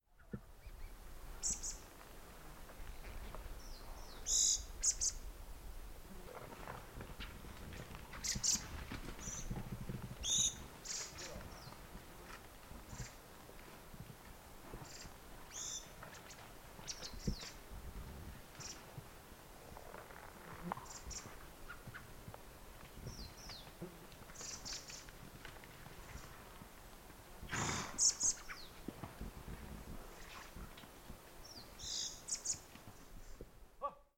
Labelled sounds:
Red-throated Thrush (Turdus ruficollis)
- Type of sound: call
- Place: Bat-Ulzii, Övörkhangai, Mongolia
- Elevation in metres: 2500
- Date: 2019-07-20 10:30